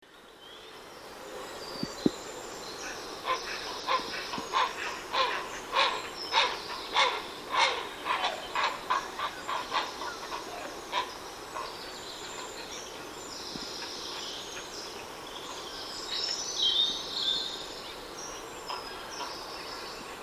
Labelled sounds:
Grey Heron (Ardea cinerea)
- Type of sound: call
- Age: adult
- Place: Wilden, Worcestershire, England, United Kingdom
- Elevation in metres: 30
- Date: 2021-02-21 08:00
- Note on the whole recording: Recording was not modified. The birds were recorded at the nest in crack willow,within swamp woodland which contains a active heronry. Courtship display